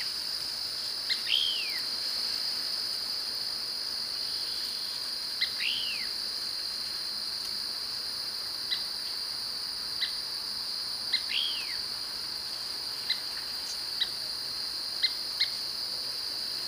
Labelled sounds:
Couch's Kingbird (Tyrannus couchii)
- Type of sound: song